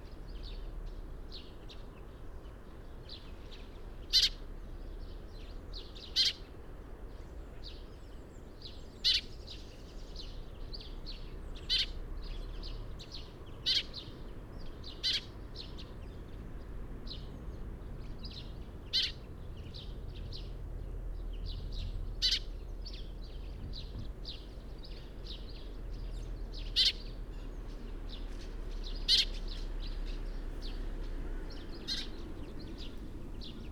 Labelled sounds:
Eurasian Tree Sparrow (Passer montanus)